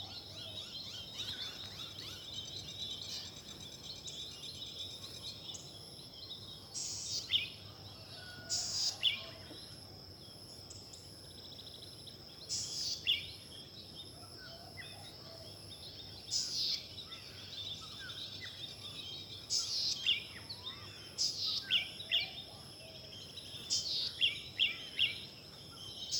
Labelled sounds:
Golden-headed Cisticola (Cisticola exilis)
- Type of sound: song